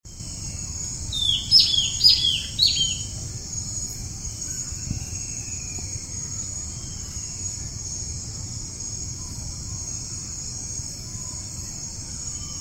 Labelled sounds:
Slaty Robin (Peneothello cyanus)
- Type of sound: song
- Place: Arfak Mountain Trek, near Mokwan Village, Irian Jaya Barat, Papua, Indonesia
- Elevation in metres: 1800
- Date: 2012-10-30 09:00
- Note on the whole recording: Nesting near camp two pairs nearby